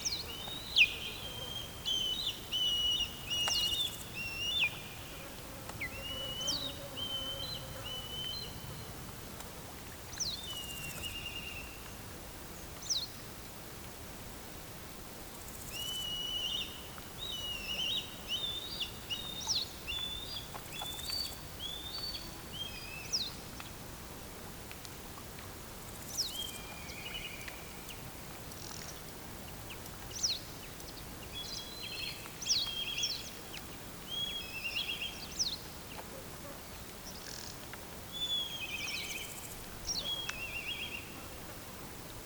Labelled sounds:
Black Kite (Milvus migrans)